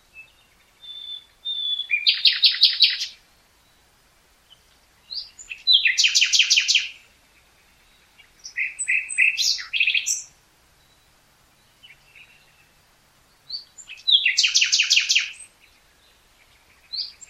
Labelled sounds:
Common Nightingale (Luscinia megarhynchos)
- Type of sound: song